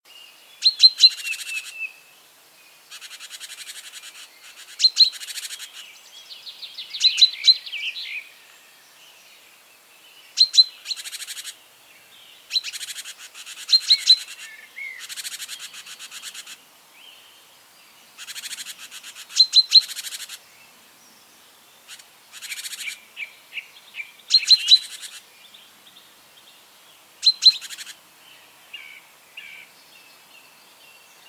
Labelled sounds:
Great Tit (Parus major)
- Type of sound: alarm call
- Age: adult
- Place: Baubigny, Côte-d'Or, Bourgogne-Franche-Comté, France
- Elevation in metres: 380
- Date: 2020-03-11 09:00
- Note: Territorial pair